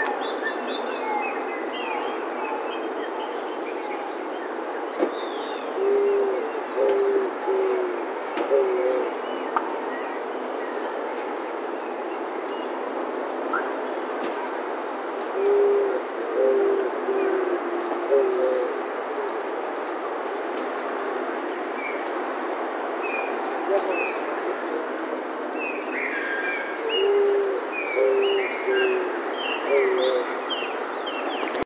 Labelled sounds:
Eared Dove (Zenaida auriculata)
- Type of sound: song